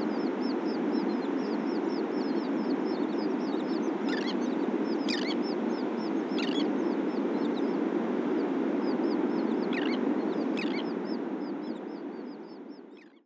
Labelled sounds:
Elegant Tern (Thalasseus elegans)